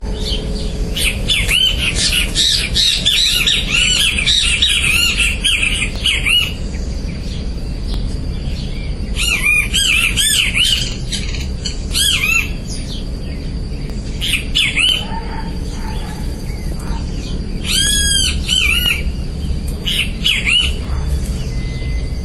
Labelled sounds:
Great Kiskadee (Pitangus sulphuratus)
- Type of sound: song
- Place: Costanera Sur, Salto ciudad, Uruguay
- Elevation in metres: 30
- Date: 2011-03-07 10:00